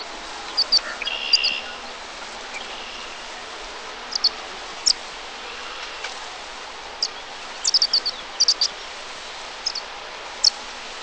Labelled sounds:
White-rumped Sandpiper (Calidris fuscicollis)
- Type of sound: call
- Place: Moffett River Bottoms, OK, United States
- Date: 1998-04-24 07:00
- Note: ID certainty 100%. (Archiv. tape 72 side B track 38 seq. A)